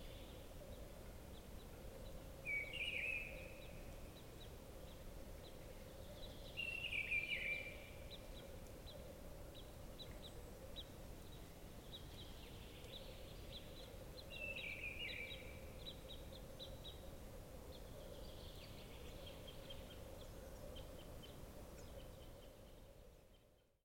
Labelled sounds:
Common Chaffinch (Fringilla coelebs)